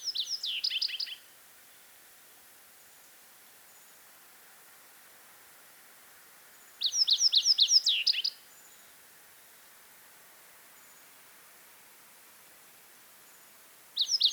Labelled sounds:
Yellow-eyed Junco (Junco phaeonotus)